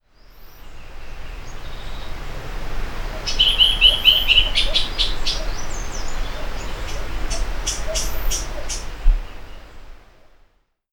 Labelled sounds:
Red-crowned Ant Tanager (Habia rubica)
- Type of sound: alarm call, song
- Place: Praia Grande, Praia Grande, Santa Catarina, Brazil
- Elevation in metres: 280
- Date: 2016-03-11 07:29
- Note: ID 100% certain; filter: noise reduction and amplify (+5.4 dB); Atlantic semideciduous forest; 8m from mic. Recorded with ZOOM H5n and Sennheiser ME66 shotgun mic